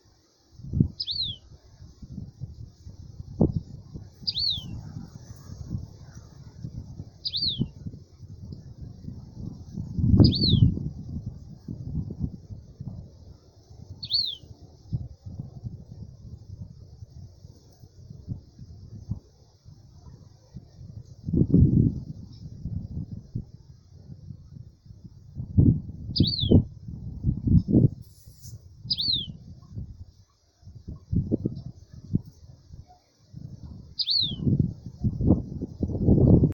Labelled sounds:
Cuban Vireo (Vireo gundlachii)
- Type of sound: song